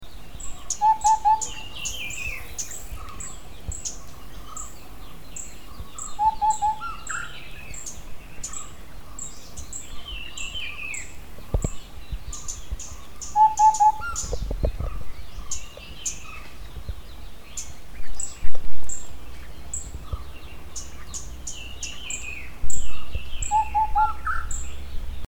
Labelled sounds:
Indian Scimitar Babbler (Pomatorhinus horsfieldii)
- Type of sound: song
- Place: Sighur Ghat road, Tamil Nadu, India
- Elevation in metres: 1500
- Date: 2010-01-22